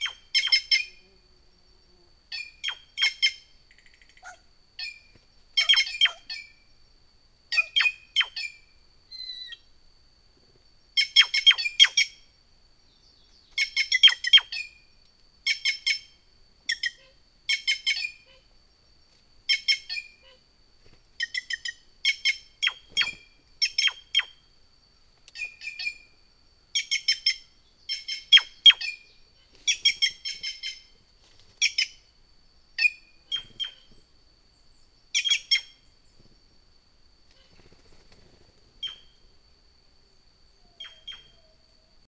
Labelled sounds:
White-naped Jay (Cyanocorax cyanopogon)